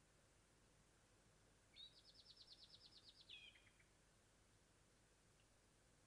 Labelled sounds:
Common Blackbird (Turdus merula)
- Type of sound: call
- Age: adult
- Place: Kinloch, Isle of Rum, Scotland, United Kingdom
- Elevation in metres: 10
- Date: 2021-03-20 02:54
- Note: Nocturnal call